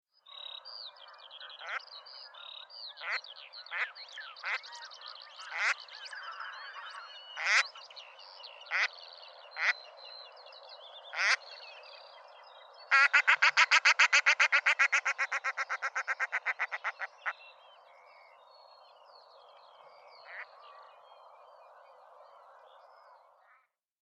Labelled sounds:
Common Shelduck (Tadorna tadorna)
- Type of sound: flight call
- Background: (Achtergrond: Veldleeuwerik)
- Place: Uitkerkse polders, West-Vlaanderen, Belgium
- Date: 2007-04-07 10:20
- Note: Two birds in flight